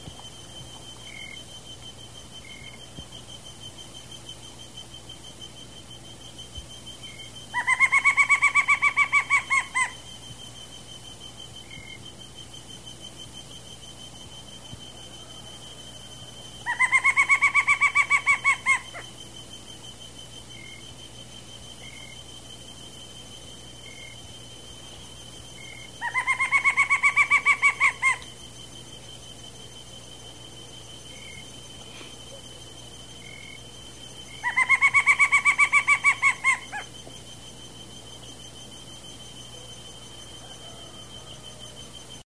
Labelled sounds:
Koepcke's Screech Owl (Megascops koepckeae)
- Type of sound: song